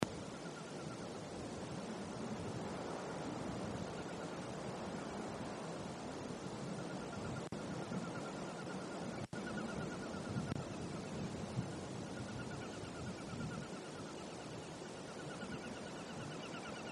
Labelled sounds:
Common Goldeneye (Bucephala clangula)
- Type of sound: wing whistle
- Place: Tanada Lake, Wrangell - St. Elias National Park, Alaska, United States
- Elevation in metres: 900
- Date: 2015-05-05 02:47